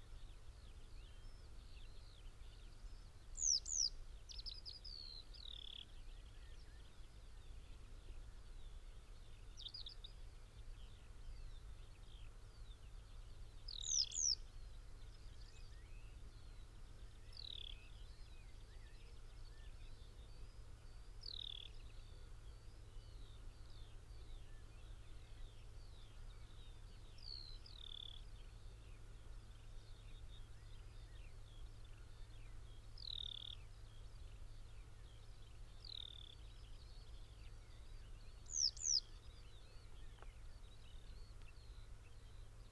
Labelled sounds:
Western Yellow Wagtail (Motacilla flava)